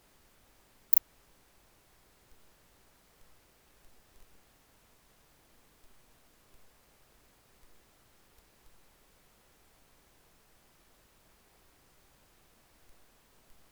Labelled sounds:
Poecilimon martinae
- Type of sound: calling song
- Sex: male
- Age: adult
- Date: 2010-06-01 23:14
- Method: studio recording
- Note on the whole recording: original filename: POMT1001.wav